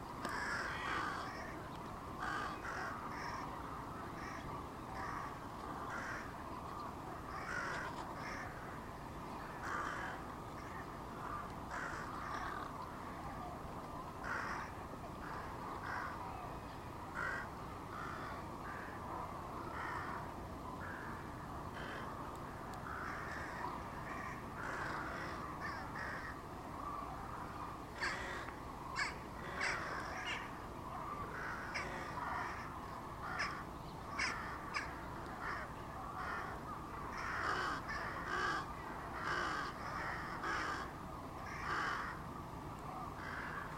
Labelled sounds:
Rook (Corvus frugilegus)
- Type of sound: call
- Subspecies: pastinator
- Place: Arasaki Crane Center, Kagoshima Prefecture, Japan
- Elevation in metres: 0
- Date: 2019-02-02 07:30
- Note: Large and vocal Rook flock, with one Daurian Jackdaw